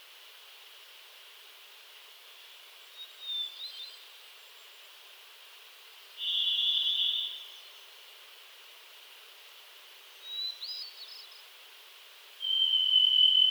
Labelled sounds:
Varied Thrush (Ixoreus naevius)
- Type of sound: song